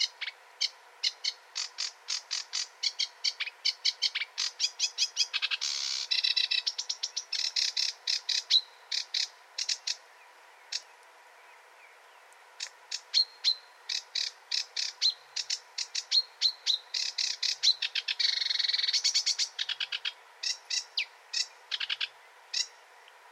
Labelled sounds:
Sedge Warbler (Acrocephalus schoenobaenus)
- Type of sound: song